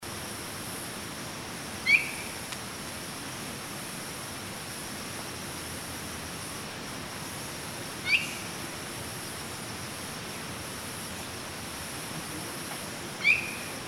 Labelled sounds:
Makira Starling (Aplonis dichroa)
- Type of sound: call
- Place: Baranaigasi Ridge, Makira, Solomon Islands
- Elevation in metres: 900
- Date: 2006-12-03 10:30
- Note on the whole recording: Not seen. Id? (=Lorius?). Tape ref. A 605-612, 641-650